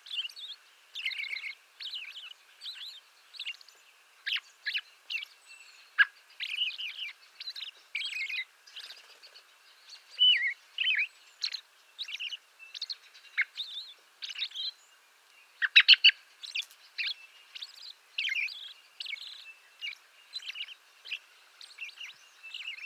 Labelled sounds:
American Robin (Turdus migratorius)